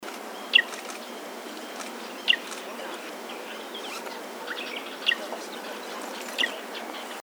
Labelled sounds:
Manchurian Bush Warbler (Horornis canturians)
- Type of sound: call
- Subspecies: borealis
- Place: Nantong, Jiangsu, China
- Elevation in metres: 0
- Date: 2014-05-16 07:00